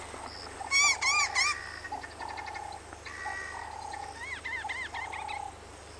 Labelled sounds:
Northern White-crowned Shrike (Eurocephalus ruppelli)
- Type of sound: call, flight call
- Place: Manyoni, Singida, Tanzania
- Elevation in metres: 1400
- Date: 2014-08-30 18:20
- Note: A bird in cruising flight over territory. Territorial call?